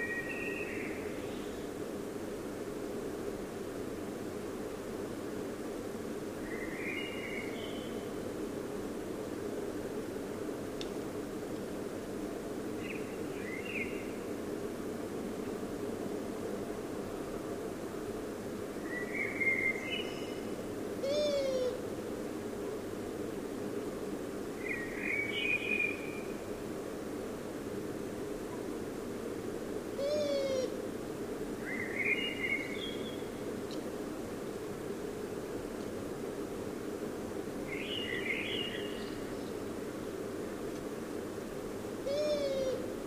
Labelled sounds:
Long-eared Owl (Asio otus)
- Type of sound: call